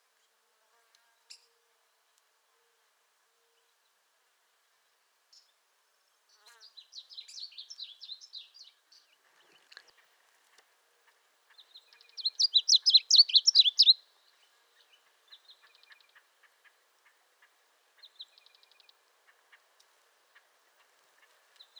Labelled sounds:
Varied Bunting (Passerina versicolor)
- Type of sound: song